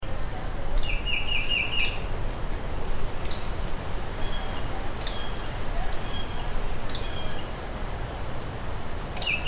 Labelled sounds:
Hairy Woodpecker (Leuconotopicus villosus)
- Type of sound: call
- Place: Overland Park Arboretum & Botanical Gardens, Johnson County, Kansas, United States
- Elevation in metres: 300
- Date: 2017-05-15 11:45